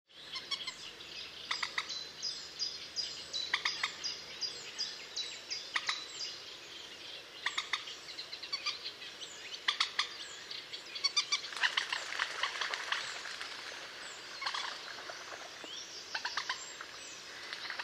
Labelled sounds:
Common Moorhen (Gallinula chloropus)
- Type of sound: call
- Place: Moerbeke, Oost-Vlaanderen, Belgium
- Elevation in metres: 10
- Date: 2021-06-09 09:30